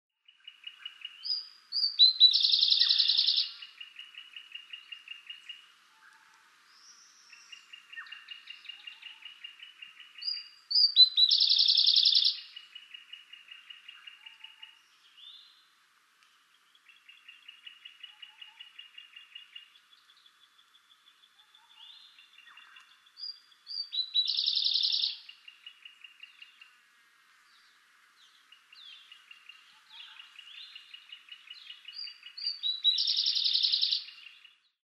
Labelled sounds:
Barratt's Warbler (Bradypterus barratti)
- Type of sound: song
- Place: Xumeni Forest, Kwazulu-Natal, South Africa
- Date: 2014-10-30 09:00